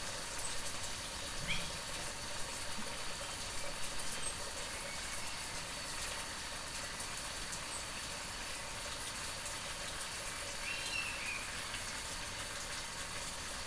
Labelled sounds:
Visayan Rhabdornis (Rhabdornis rabori)
- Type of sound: masl approx call